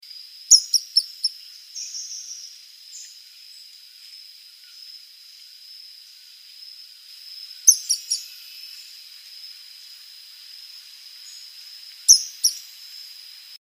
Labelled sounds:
Rufous-lored Tyrannulet (Phylloscartes flaviventris)
- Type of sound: call
- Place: Henri Pittier NP, Aragua, Venezuela
- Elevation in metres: 1100
- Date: 2009-03-03